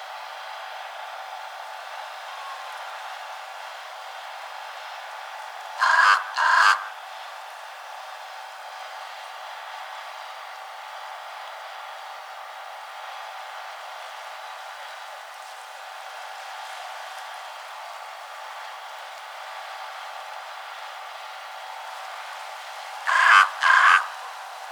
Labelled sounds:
Brown-necked Raven (Corvus ruficollis)
- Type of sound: call